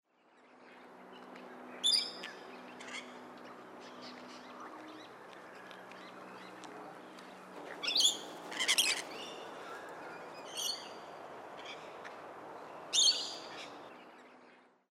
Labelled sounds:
Rainbow Lorikeet (Trichoglossus moluccanus)
- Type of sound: song
- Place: Australia-, Australia
- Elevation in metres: 0
- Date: 2015-08-13 07:00
- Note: This recording is currently restricted. Explain this. Cairns Botanical Garden